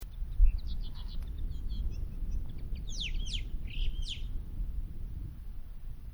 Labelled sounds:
Alpine Chough (Pyrrhocorax graculus)
- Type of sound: call
- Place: Vezzano, Provincia di Trento, Trentino-Alto Adige, Italy
- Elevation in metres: 1600
- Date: 2013-06-17 14:30